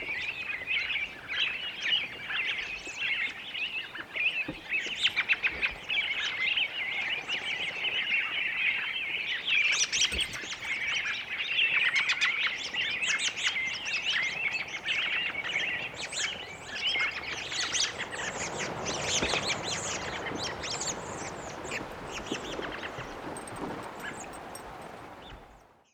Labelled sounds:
American Robin (Turdus migratorius)